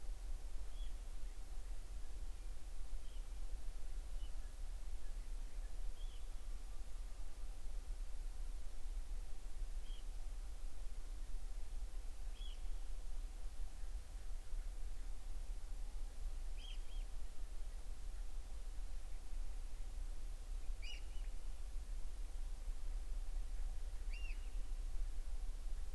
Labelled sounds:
Eurasian Oystercatcher (Haematopus ostralegus)
- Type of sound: nocturnal flight call
- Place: Kristinelund, Mörbylånga Municipality, Kalmar län, Sweden
- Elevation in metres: 20
- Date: 2022-05-16 00:12